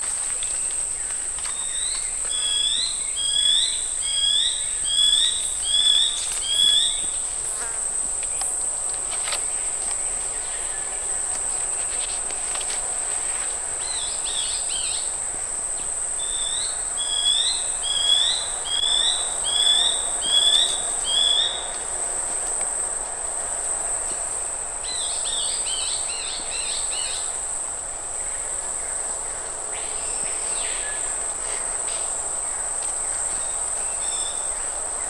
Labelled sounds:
Long-winged Antwren (Myrmotherula longipennis)
- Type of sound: song
- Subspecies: longipennis
- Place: Km 85 area, Bolivar, Venezuela
- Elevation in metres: 100
- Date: 1994-07-04 10:00
- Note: ID certainty 100%. (Archiv. tape 11 side B track 6 seq. A)